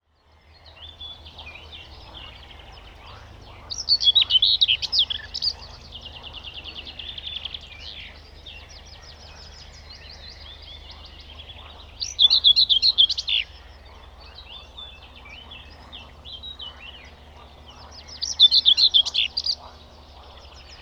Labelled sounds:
Common Whitethroat (Curruca communis)
- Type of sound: song
- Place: Håstrup Bjerge (near Faaborg), Faaborg-Midtfyn Municipality, Region of Southern Denmark, Denmark
- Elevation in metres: 90
- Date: 2022-05-15 12:30